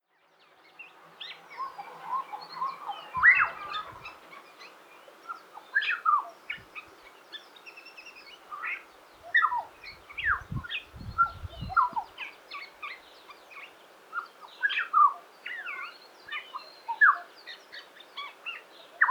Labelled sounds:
Black-headed Oriole (Oriolus larvatus)
- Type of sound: song
- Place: Wakkerstroom, Mpumalanga, South Africa
- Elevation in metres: 1800
- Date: 2019-03-05 05:54
- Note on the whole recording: Interaction between 2 birds at Wakkerstroom Country House & Sheds. Amplification Peak -3.0dB, Noise Reduction 12dB, High Pass Filter 300Hz 12dB